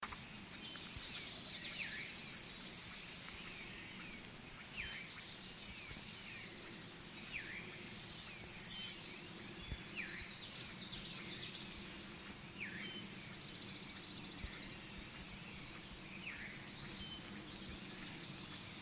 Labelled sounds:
Veery (Catharus fuscescens)
- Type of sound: call
- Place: Ten Mile River Scout Reservation, Narrowsburg, Tusten, New York, United States
- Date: 2013-05-18 4:45
- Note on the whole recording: Two types of calls, one overslurred, the other downslurred, both burry or harsh. Same individual?